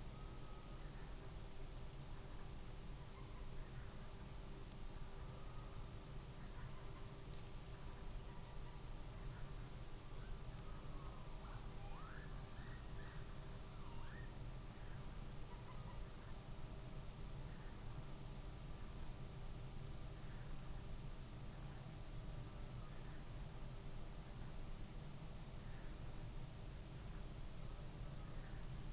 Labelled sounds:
Northern Lapwing (Vanellus vanellus)